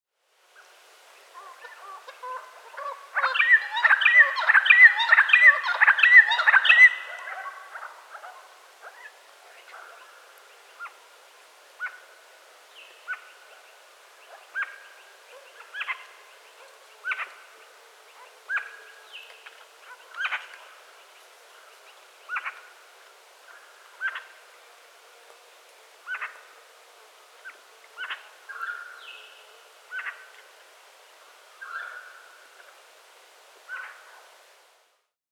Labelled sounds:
Grey-crowned Babbler (Pomatostomus temporalis)
- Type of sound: call, song
- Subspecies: temporalis
- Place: The Pilliga, New South Wales, Australia
- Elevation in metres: 320
- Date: 2020-06-28 16:30